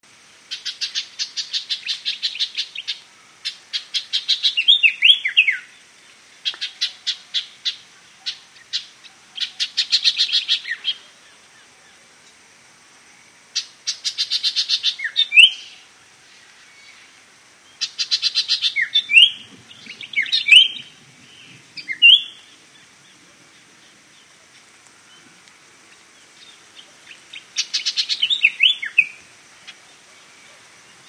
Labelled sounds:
Common Iora (Aegithina tiphia)
- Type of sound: song
- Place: Likas Bay, Kota Kinabalu, Sabah, Borneo, Malaysia